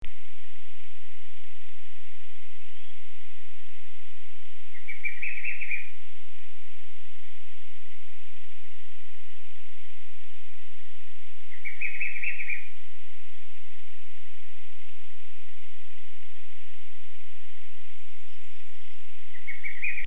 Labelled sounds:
Rufous-browed Peppershrike (Cyclarhis gujanensis)
- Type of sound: song
- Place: Cuscatlan, El Salvador
- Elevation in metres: 650
- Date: 2013-07-09 10:00